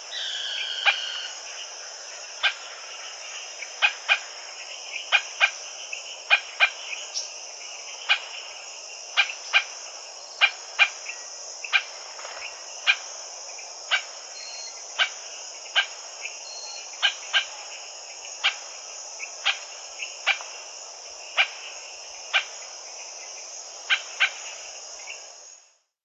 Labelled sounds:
Cabanis's Spinetail (Synallaxis cabanisi)
- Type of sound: song